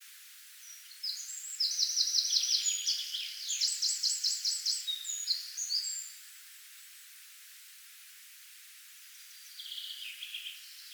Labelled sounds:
Eurasian Wren (Troglodytes troglodytes)
- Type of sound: song
- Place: Near Neuburg an d. Donau, Germany
- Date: 2015-05-09 07:30